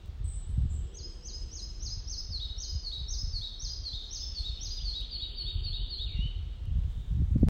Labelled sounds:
Red-breasted Flycatcher (Ficedula parva)
- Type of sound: song
- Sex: male
- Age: adult
- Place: Günser Gebirge, Austria
- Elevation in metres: 500
- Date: 2023-05-25 09:00